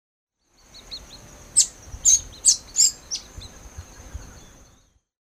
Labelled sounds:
Orange-headed Tanager (Thlypopsis sordida)
- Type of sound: song
- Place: Caetité, Bahia., Brazil
- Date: 2010-11-25 13:49